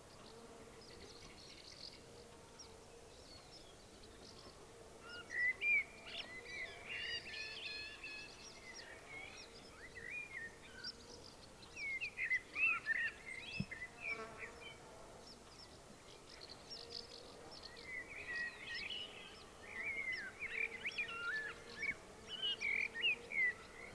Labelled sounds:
Common Blackbird (Turdus merula)
- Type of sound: song